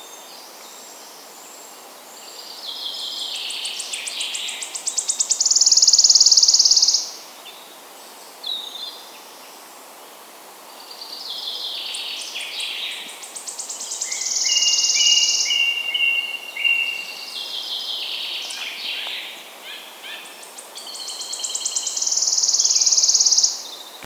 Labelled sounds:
Wood Warbler (Phylloscopus sibilatrix)
- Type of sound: song